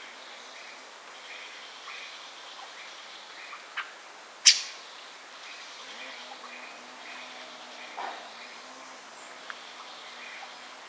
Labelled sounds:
Eyebrowed Thrush (Turdus obscurus)
- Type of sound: call
- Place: Chiang Rai HRDI, Huai Chomphu, Mueang Chiang Rai District, Chiang Rai, Thailand
- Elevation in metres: 1535
- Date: 2023-12-24 16:00
- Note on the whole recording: Single individual perched on a slope-side snag overlooking valley below; Two call types (from BoW): chuckling “dack-dack” and "thin drawn-out "ziiii"; Bird was sharing the snag with a vocal Velvet-fronted Nuthatch XC858361 that I edited out for clarity. Blue-throated Barbet making low single notes